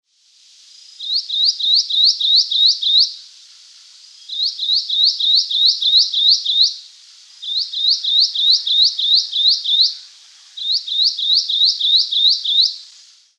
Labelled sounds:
Rufous-crowned Greenlet (Hylophilus poicilotis)
- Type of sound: song
- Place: PN Iguazu, Misiones, Argentina